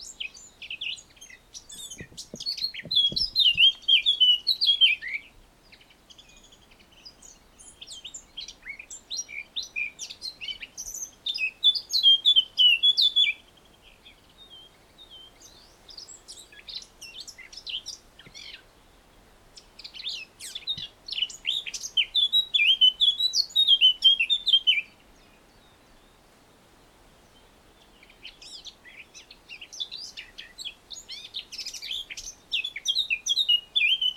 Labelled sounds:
Eurasian Blackcap (Sylvia atricapilla)
- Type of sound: song